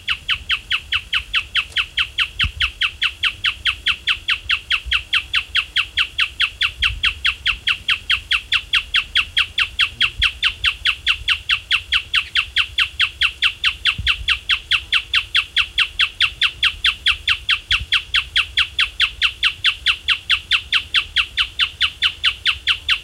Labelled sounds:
Magdalena Tapaculo (Scytalopus rodriguezi)
- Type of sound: song